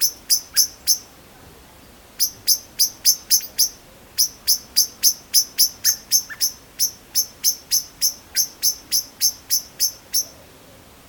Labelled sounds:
Common Blackbird (Turdus merula)